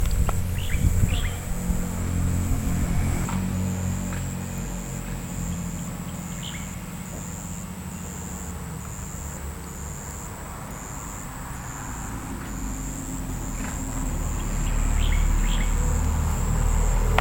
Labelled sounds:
Striated Grassbird (Megalurus palustris)
- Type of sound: call
- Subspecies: palustris
- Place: Cangar-Tahura Raden Soerjo, East Java, Indonesia
- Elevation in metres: 1600